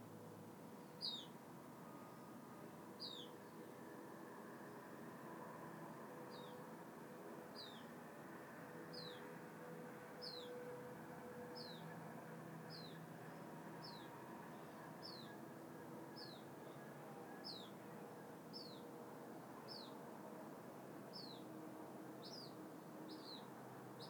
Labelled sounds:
Black Phoebe (Sayornis nigricans)
- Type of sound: call